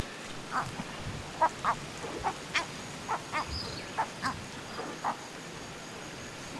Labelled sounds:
Western Cattle Egret (Bubulcus ibis)
- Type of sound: call
- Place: Paraiso Caño Hondo, Hato Mayor, Dominican Republic
- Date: 2012-03-22